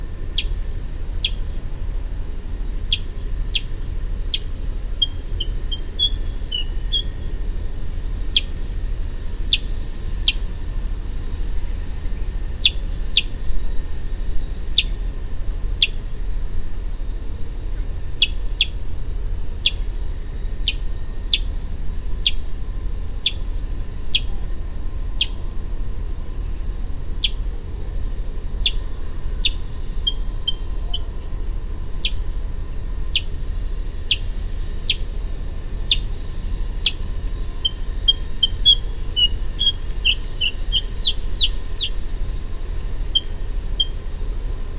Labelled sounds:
Black-headed Bulbul (Brachypodius melanocephalos)
- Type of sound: call
- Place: Linggi, Simeulue, Indonesia
- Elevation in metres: 50
- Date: 2019-07-09 16:00